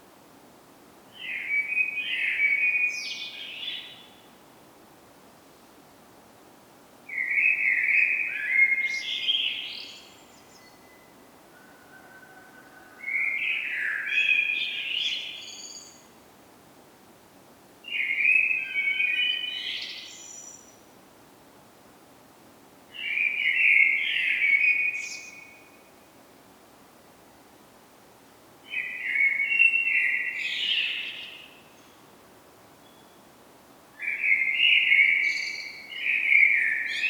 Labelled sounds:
Common Blackbird (Turdus merula)
- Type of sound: song